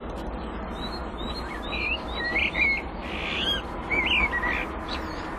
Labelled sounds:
Common Blackbird (Turdus merula)
- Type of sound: imitation, song, Imitation Water Rail
- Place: Přehýšov, Plzeň-North District, Plzeň Region, Czech Republic
- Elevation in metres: 360
- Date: 2023-05-04 19:00